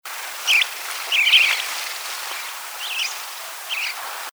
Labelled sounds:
Ashy-crowned Sparrow-Lark (Eremopterix griseus)
- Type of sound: flight call
- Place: Little Rann of Kutch, 11km West of Fatepura, Gujarat, India
- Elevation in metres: 10
- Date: 2014-01-20 17:13